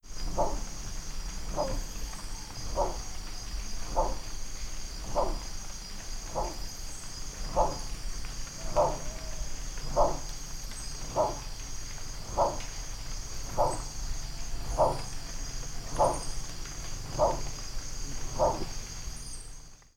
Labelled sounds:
Wallace's Scops Owl (Otus silvicola)
- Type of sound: song
- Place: Kisol, Indonesia
- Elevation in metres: 160
- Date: 2016-10-26 04:30